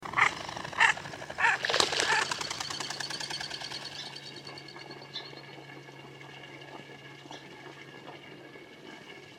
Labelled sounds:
Ring-necked Duck (Aythya collaris)
- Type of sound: call
- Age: adult
- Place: San Bernardino National Wildlife Refuge, Cochise County, Arizona, United States
- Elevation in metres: 1100
- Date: 2020-11-03 10:01
- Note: calls from two birds taking off from a pond